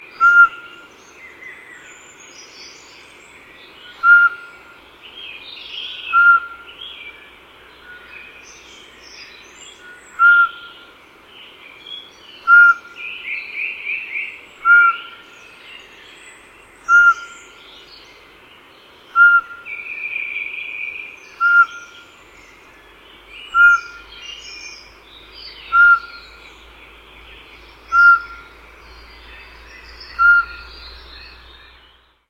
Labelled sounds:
Eurasian Pygmy Owl (Glaucidium passerinum)
- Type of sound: song
- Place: Appuljärvi, Vehmaa, Vakka-Suomi, Finland
- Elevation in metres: 30
- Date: 2011-04-25 07:00